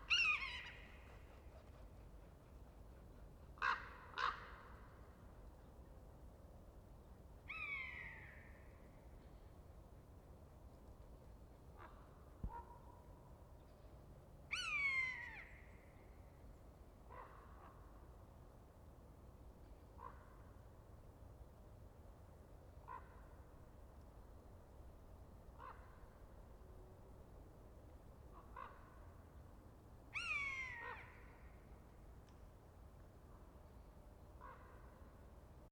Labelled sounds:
Northern Raven (Corvus corax)
- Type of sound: call